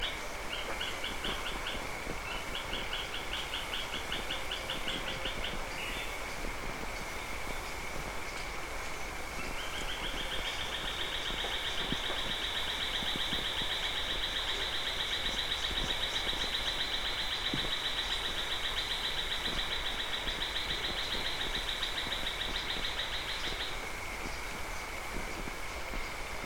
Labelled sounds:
Merida Tapaculo (Scytalopus meridanus)
- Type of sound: song
- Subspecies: fuscicauda
- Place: Dinira National Park, Lara, Venezuela
- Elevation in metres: 2400
- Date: 1997-12-26 17:00
- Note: ID certainty 100%. (Archiv. tape 62 side A track 9 seq. A)